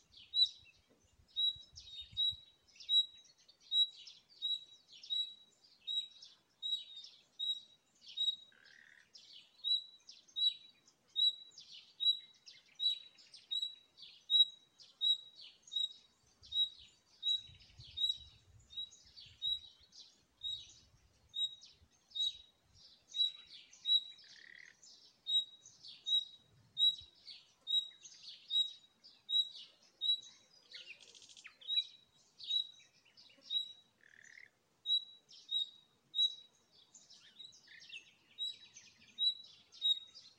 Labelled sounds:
Common Nightingale (Luscinia megarhynchos)